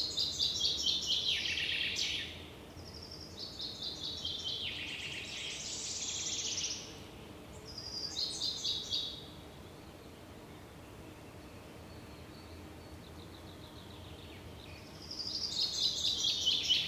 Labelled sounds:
Common Chaffinch (Fringilla coelebs)
- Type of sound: song